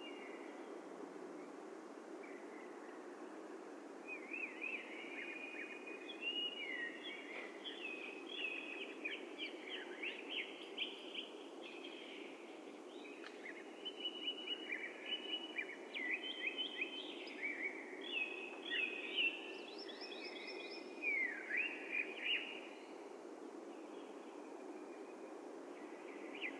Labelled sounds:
Chinese Blackbird (Turdus mandarinus)
- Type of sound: dawn song